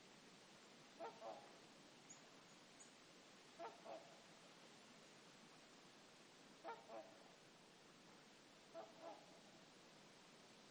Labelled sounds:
Trumpeter Swan (Cygnus buccinator)
- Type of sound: call